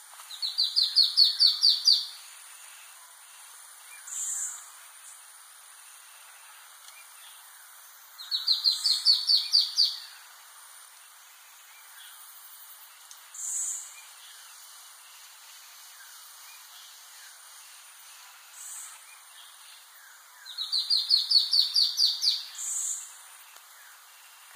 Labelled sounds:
Black-throated Antbird (Myrmophylax atrothorax)
- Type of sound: song
- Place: Cristalino Jungle Lodge, MT, Brazil
- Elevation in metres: 260
- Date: 2017-10-24 12:00
- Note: Recorded at the entrance of Taboca Trail